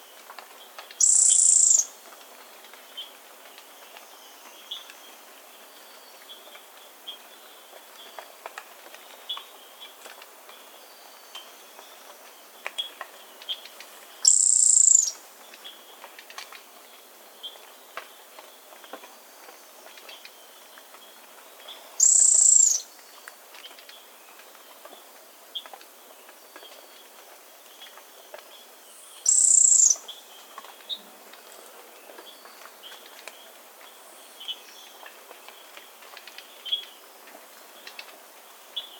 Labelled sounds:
Spotted Barbtail (Premnoplex brunnescens)
- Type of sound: song